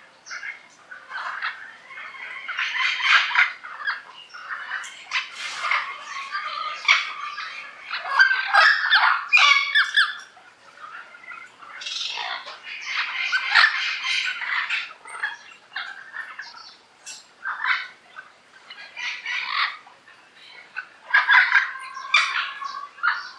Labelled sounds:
Orange-winged Amazon (Amazona amazonica)
- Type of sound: song